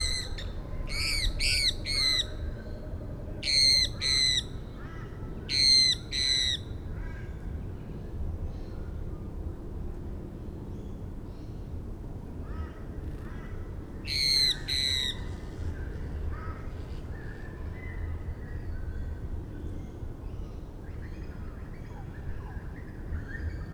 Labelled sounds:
Sacred Kingfisher (Todiramphus sanctus)
- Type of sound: call
- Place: Banks Street Reserve (near Alderley), Brisbane City, Queensland, Australia
- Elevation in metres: 20
- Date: 2023-11-11 07:00